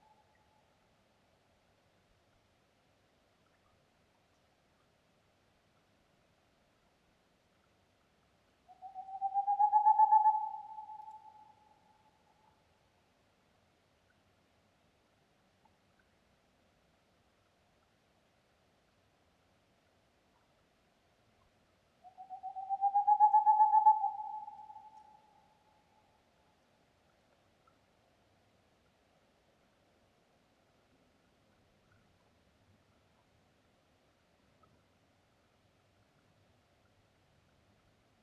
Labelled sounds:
Boreal Owl (Aegolius funereus)
- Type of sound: song